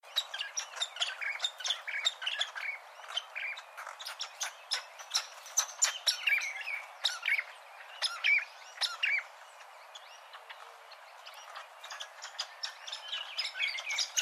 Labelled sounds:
Groove-billed Ani (Crotophaga sulcirostris)
- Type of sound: call
- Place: Rumi Wilco, Vilcabamba, Loja, Ecuador
- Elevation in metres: 1500
- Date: 2014-12-20 08:00